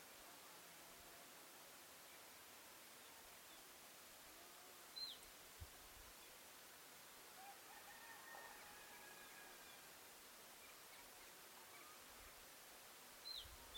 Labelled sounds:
Shining Sunbird (Cinnyris habessinicus)
- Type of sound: call